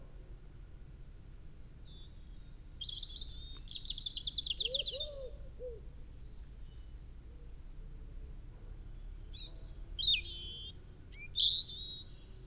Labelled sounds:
European Robin (Erithacus rubecula)
- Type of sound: song
- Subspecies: melophilus
- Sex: male
- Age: adult
- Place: Ryedale District, (near Helperthorpe) North Yorkshire, England, United Kingdom
- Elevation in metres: 80
- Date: 2021-01-23 08:27